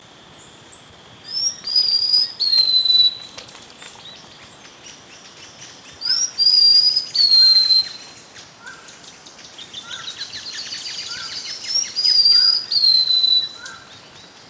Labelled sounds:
Buff-breasted Mountain Tanager (Dubusia taeniata)
- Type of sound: song
- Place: Dinira National Park, Lara, Venezuela
- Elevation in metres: 2400
- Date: 2000-07-23 08:00
- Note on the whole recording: ID certainty 100%. (Archiv. tape 111 side B track 17 seq. A)